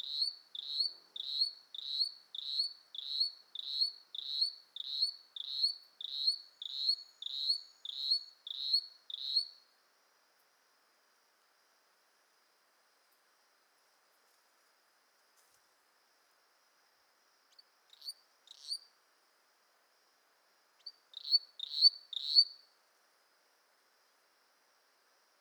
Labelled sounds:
Dalat Bush Warbler (Locustella idonea)
- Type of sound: song